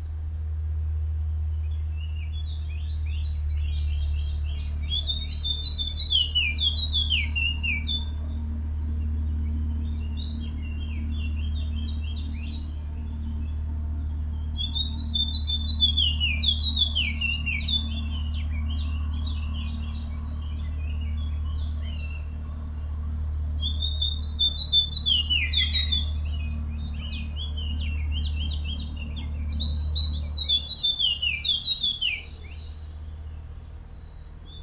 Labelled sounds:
Eurasian Blackcap (Sylvia atricapilla)
- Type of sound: song